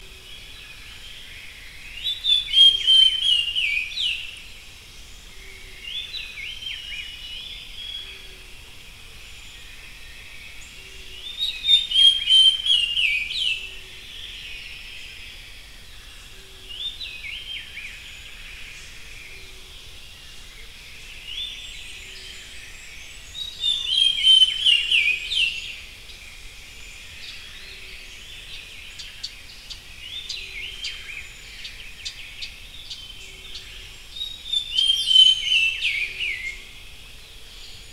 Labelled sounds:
Blue-black Grosbeak (Cyanoloxia cyanoides)
- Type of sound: song
- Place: Bonampak, Chiapas, Mexico
- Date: 2003-04-10 06:30
- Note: ID certainty 100%. (Archiv. tape 163 side B track 6 seq. A)